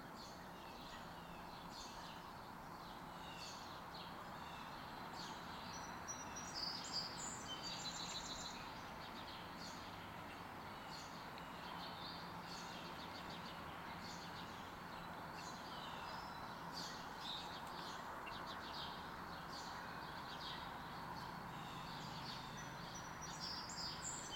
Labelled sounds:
Song Sparrow (Melospiza melodia)
- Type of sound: song